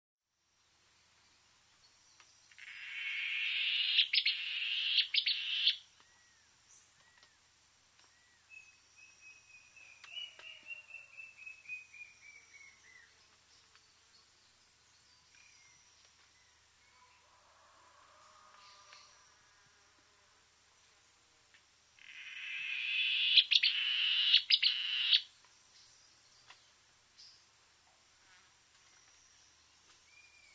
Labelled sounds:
Yapacana Antbird (Aprositornis disjuncta)